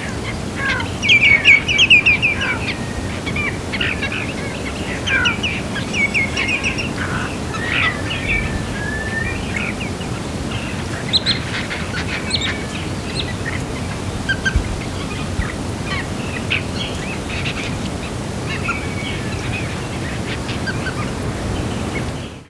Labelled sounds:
Common Greenshank (Tringa nebularia)
- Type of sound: flight call